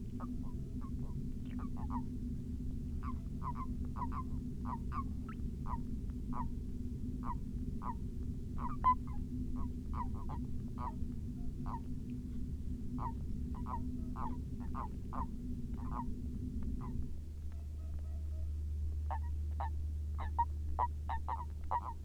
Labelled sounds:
Common Toad (Bufo bufo)
- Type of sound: advertisement call